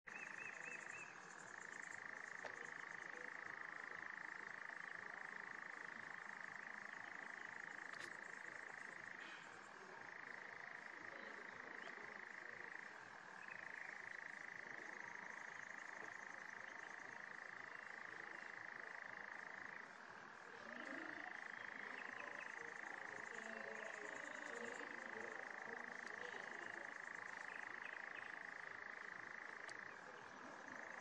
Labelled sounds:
European Nightjar (Caprimulgus europaeus)
- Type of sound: song
- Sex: male
- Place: Natural Reserve of Doberdò Lakes and Pietrarossa (near Doberdò del Lago), Provincia di Gorizia, Friuli-Venezia Giulia, Italy
- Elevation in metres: 140
- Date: 2022-06-05 00:00